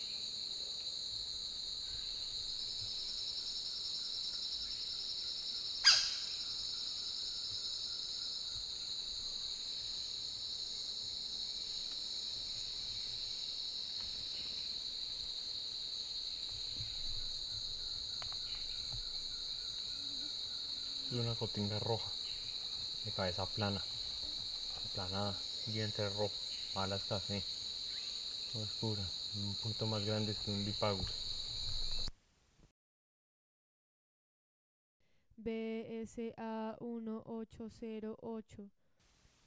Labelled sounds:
Black-necked Red Cotinga (Phoenicircus nigricollis)